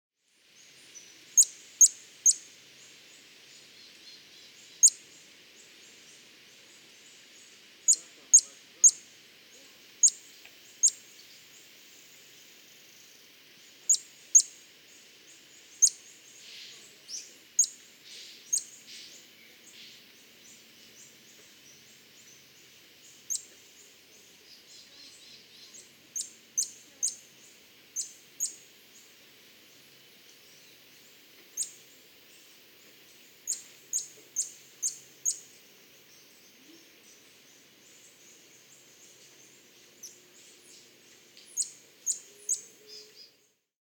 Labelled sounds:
Blue-chested Hummingbird (Polyerata amabilis)
- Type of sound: song
- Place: Panama Rainforest discovery center, Panama
- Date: 2015-02-25 14:00